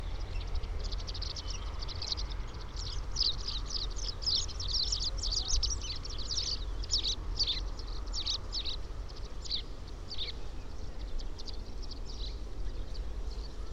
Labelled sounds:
White Wagtail (Motacilla alba)
- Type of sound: call
- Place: Ladys Island Chruch (near Our lady's Island), Wexford, County Wexford, Ireland
- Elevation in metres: 10
- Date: 2022-09-24 19:30
- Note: Flock going to roost. Mixed pied and white